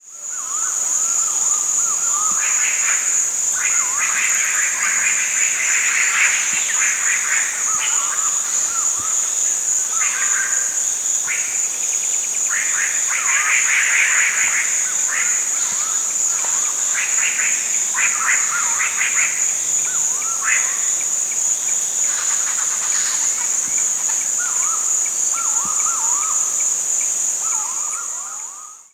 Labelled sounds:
Purple-throated Fruitcrow (Querula purpurata)
- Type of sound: call, song
- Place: Roura, Montagne des Chevaux, French Guiana
- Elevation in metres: 110
- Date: 2020-03-19 10:00